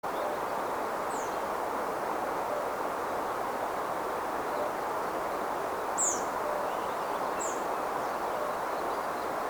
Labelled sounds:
Olive-backed Pipit (Anthus hodgsoni)
- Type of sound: flight call
- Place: Momskiy Natsional'nyy Ulus, Sakha Republic, Russian Federation
- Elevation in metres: 420
- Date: 2021-06-16 22:30